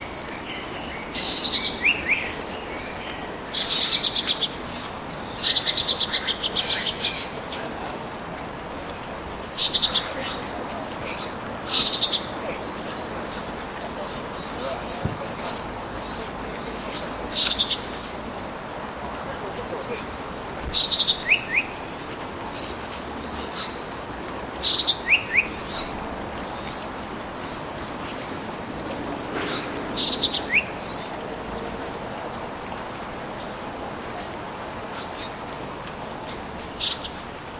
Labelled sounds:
Common Iora (Aegithina tiphia)
- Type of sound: call
- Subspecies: horizoptera
- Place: Central Catchment Nature Reserve, Singapore
- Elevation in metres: 60
- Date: 2013-08-12 09:00
- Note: From the tower